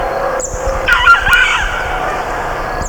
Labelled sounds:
Green Junglefowl (Gallus varius)
- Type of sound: call
- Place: Bedugul, Bali, Indonesia
- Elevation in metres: 1100
- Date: 1997-08-05